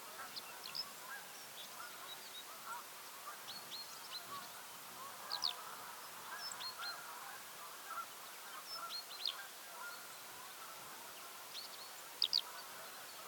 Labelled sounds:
Eurasian Skylark (Alauda arvensis)
- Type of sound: flight call
- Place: Essen, Antwerpen, Vlaanderen, Belgium
- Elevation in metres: 30
- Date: 2018-10-12 00:00